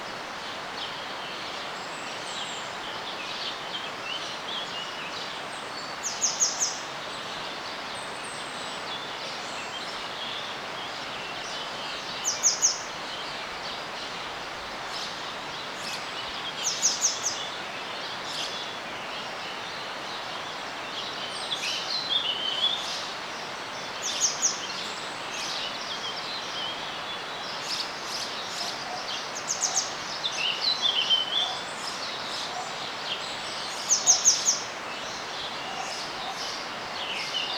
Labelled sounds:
Grey Wagtail (Motacilla cinerea)
- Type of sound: song